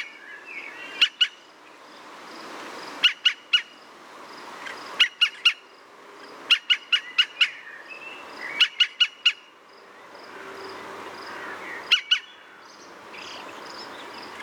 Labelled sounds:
European Green Woodpecker (Picus viridis)
- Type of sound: call